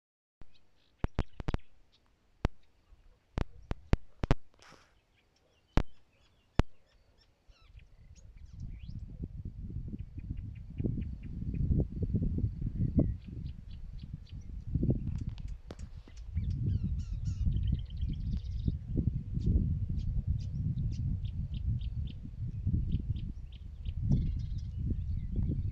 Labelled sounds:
Marsh Warbler (Acrocephalus palustris)
- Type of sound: song
- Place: Gundinci, Općina Gundinci, Brodsko-posavska županija, Croatia
- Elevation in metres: 7
- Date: 2021-06-19 06:15